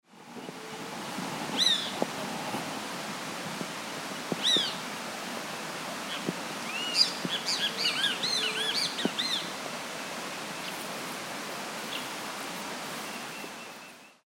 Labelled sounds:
Great Kiskadee (Pitangus sulphuratus)
- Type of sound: call, song
- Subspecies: sulphuratus
- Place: Hoya de Loja, Quebrada El Salado, Ecuador
- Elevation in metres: 2000
- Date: 2016-07-12 06:30
- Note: Inusual record for this specie. In Ecuador, this bird it was considered common in lowlands of the east (Ridgely & Greenfield 2006)